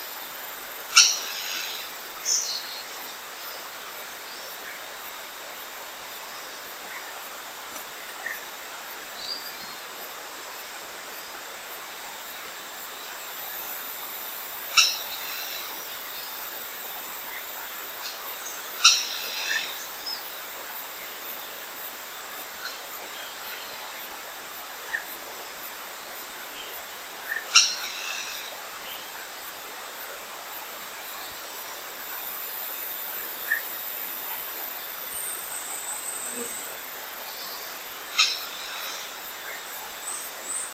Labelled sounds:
Whitehead's Broadbill (Calyptomena whiteheadi)
- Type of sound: song